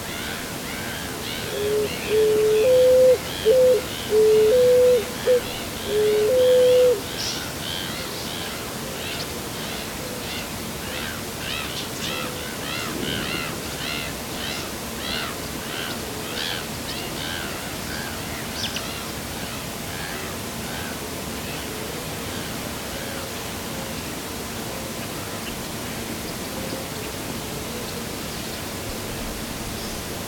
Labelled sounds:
West Peruvian Dove (Zenaida meloda)
- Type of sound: song